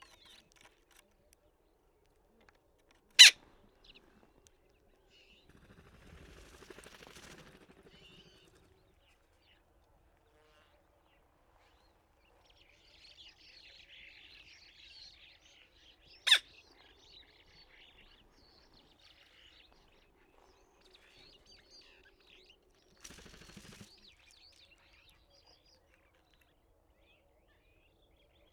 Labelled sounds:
Stresemann's Bushcrow (Zavattariornis stresemanni)
- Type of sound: call